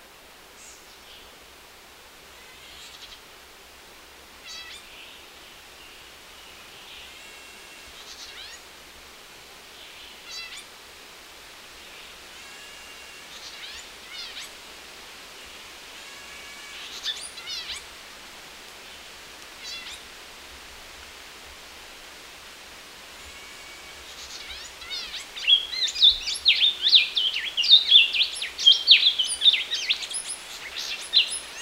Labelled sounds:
Blue-headed Vireo (Vireo solitarius)
- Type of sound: song